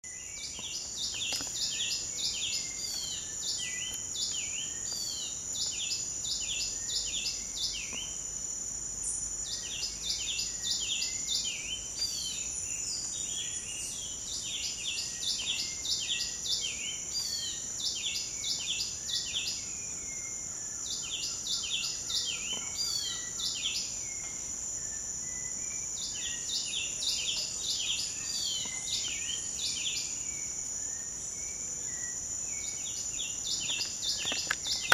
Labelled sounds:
Rose-breasted Chat (Granatellus pelzelni)
- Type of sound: song
- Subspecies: paraensis
- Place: left bank Rio Guama, Com. Menino Jesus, Brazil
- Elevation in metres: 20
- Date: 2017-03-11 08:30
- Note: Answer to playback. A couple in the canopy of terra firme forest next to varzea. This subspecies sounds and looks different from the others, possibly deserving split